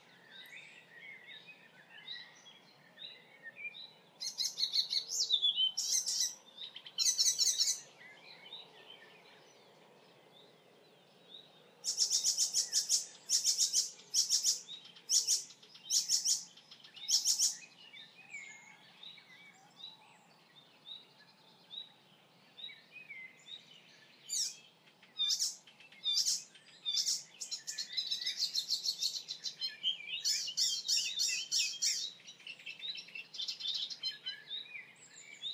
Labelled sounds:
Icterine Warbler (Hippolais icterina)
- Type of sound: song